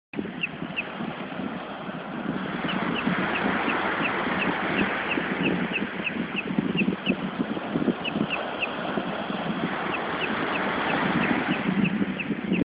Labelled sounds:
Common Greenshank (Tringa nebularia)
- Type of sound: Alarm call?
- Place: Purakkad Beach, India
- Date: 2011-12-24
- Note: From Arabian Sea coast of Kerala